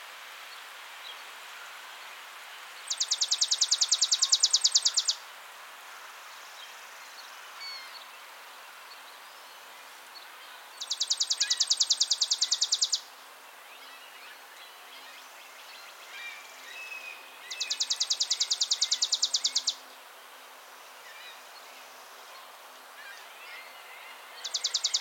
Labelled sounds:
Chipping Sparrow (Spizella passerina)
- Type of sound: song